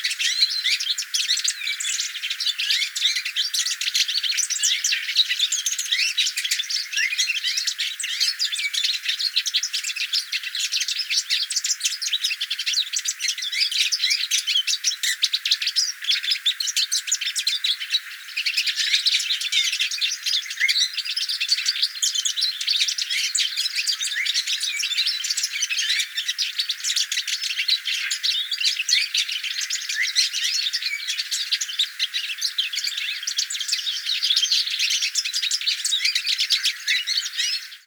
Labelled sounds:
Black-chinned Siskin (Spinus barbatus)
- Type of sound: song